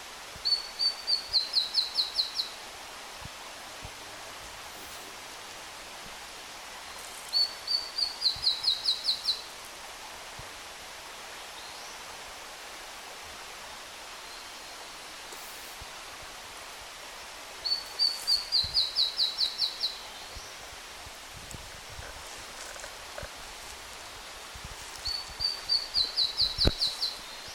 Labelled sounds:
Dull-mantled Antbird (Sipia laemosticta)
- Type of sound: song
- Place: TCU Research Station, Costa Rica
- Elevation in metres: 700
- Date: 2011-05-21 06:45
- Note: Primary forest, pair of birds on the ground in the thick growth adjacent to fast moving creek